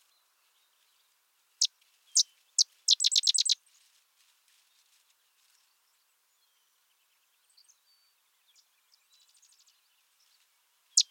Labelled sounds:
Sedge Wren (Cistothorus stellaris)